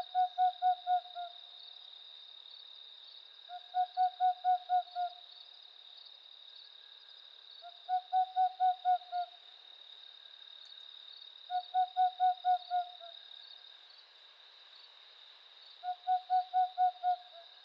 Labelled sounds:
Whiskered Screech Owl (Megascops trichopsis)
- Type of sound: song